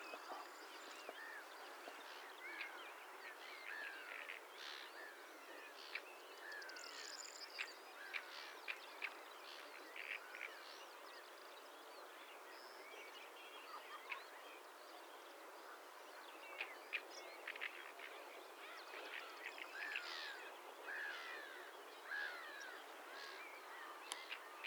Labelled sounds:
Great Reed Warbler (Acrocephalus arundinaceus)
- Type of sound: call, song
- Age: adult
- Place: Gmina Rydzyna (near Dąbcze), leszczyński, Wielkopolskie, Poland
- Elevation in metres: 90
- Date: 2020-05-28 19:45
- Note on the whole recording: Recording modifications: High pass filter 350Hz 48dB, Gain +10. ZOOM H1n. Modified using Audacity. Habitat: Reed beds by the partly dry reservoir